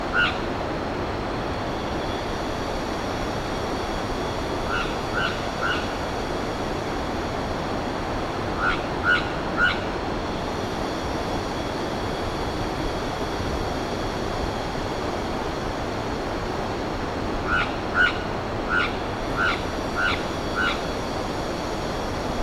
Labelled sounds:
Violet Crow (Corvus violaceus)
- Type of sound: song
- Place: Waensela, Gunung Binaiya, Seram, Maluku, Indonesia
- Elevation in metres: 1800
- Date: 2013-02-11 11:30
- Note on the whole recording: Crow calling from crown of tree on ridgeline as sentry